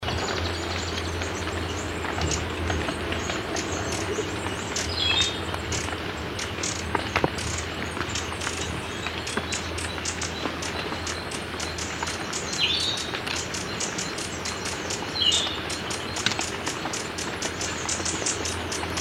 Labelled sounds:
Speckled Hummingbird (Adelomyia melanogenys)
- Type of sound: call
- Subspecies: melanogenys
- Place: Napo: 3.5 km SE Cosanga, Ecuador
- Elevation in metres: 2100
- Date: 1997-03-12 6:20